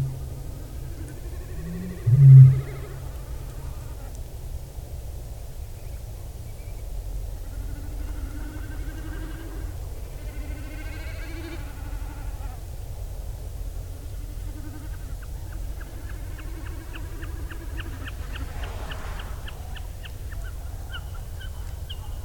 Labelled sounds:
Eurasian Bittern (Botaurus stellaris)
- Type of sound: song